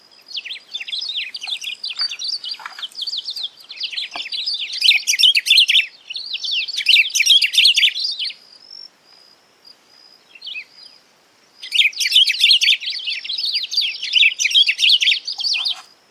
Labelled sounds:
Black-throated Saltator (Saltatricula atricollis)
- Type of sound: song
- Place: Estreito, Maranhão Fazenda Posse, Brazil
- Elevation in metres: 300
- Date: 2019-07-16 9:19